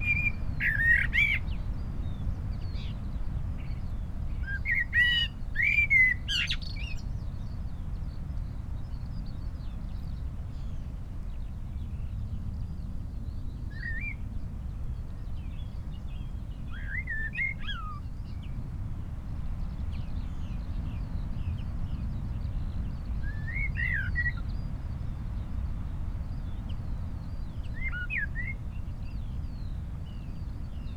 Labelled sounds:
Common Blackbird (Turdus merula)
- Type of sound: song